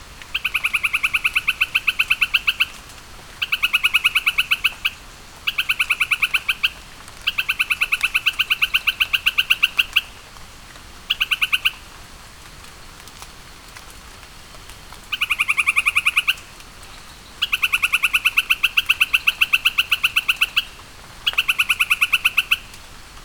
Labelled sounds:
White-crowned Tapaculo (Scytalopus atratus)
- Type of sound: song
- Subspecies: atratus
- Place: Wildsumaco, 5km NW Guagua Sumaco, Napo, Ecuador
- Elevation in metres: 1400
- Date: 2011-07-21 16:00